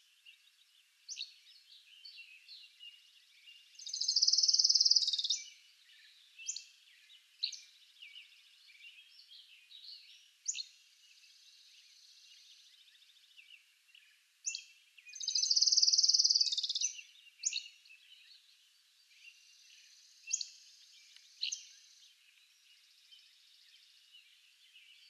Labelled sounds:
Orange-crowned Warbler (Leiothlypis celata)
- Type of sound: song